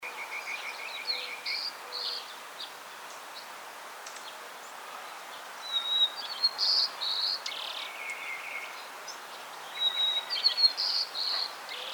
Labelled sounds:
White-crowned Sparrow (Zonotrichia leucophrys)
- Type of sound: song
- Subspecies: oriantha
- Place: Point Loma, San Diego, California, United States
- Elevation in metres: 100
- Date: 2001-04-05 17:50
- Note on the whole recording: song from wintering gambelii; some nice songs, but loud traffic noise, other birds, so a messy recording